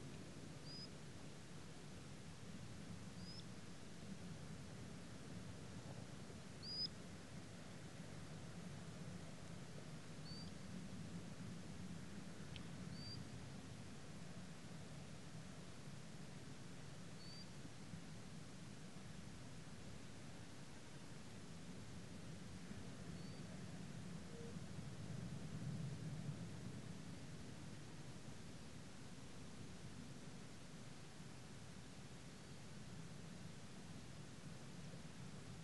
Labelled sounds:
Common Sandpiper (Actitis hypoleucos)
- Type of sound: nocturnal flight call